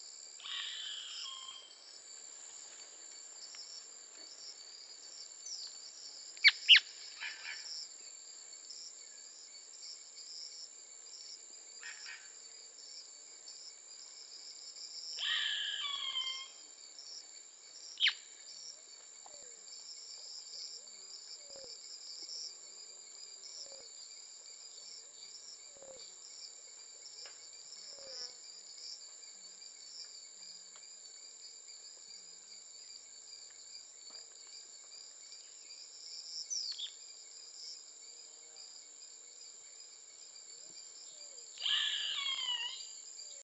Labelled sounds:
Roadside Hawk (Rupornis magnirostris)
- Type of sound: call